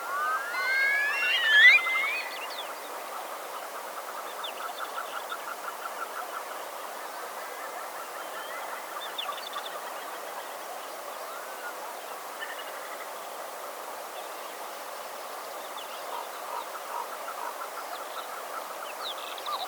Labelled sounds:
Altai Snowcock (Tetraogallus altaicus)